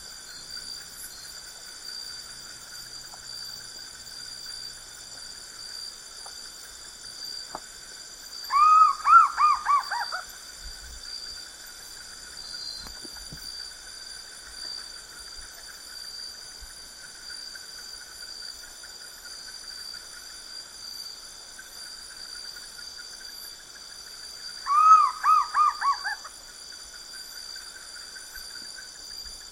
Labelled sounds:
Moluccan Owlet-nightjar (Aegotheles crinifrons)